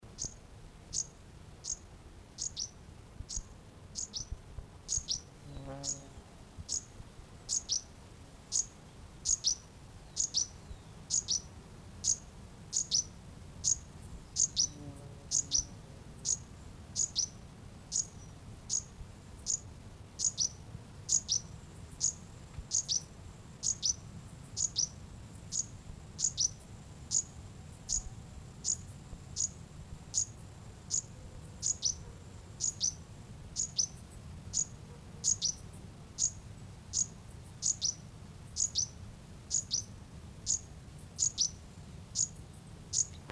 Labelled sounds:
Lesser Violetear (Colibri cyanotus)
- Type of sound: song
- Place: 9km ENE Mindo, Pichincha, Ecuador
- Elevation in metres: 2200
- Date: 1997-07-19 08:15
- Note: Natural song from a bird about 2m up in small tree along clearing on hill